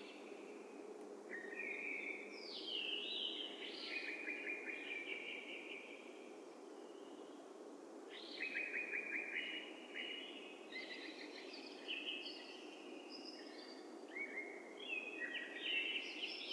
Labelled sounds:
Chinese Blackbird (Turdus mandarinus)
- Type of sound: dawn song